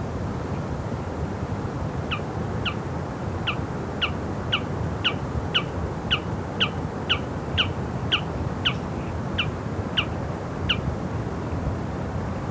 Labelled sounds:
'Ampay' Tapaculo (Scytalopus sp)
- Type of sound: single-note song